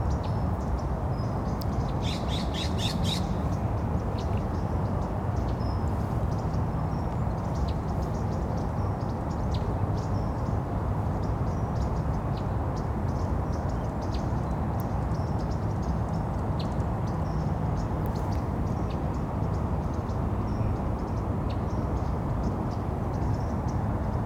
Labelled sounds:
Hepatic Tanager (Piranga hepatica)
- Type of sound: call